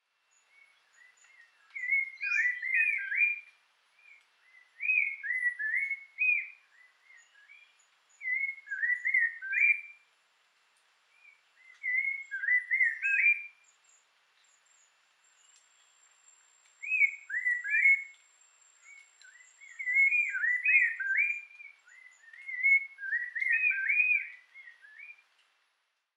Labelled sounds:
Abbott's Babbler (Malacocincla abbotti)
- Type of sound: song
- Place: Tham Nong Pa Fa, Thakhek, Khammouane, Laos
- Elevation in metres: 200
- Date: 2021-07-10 08:00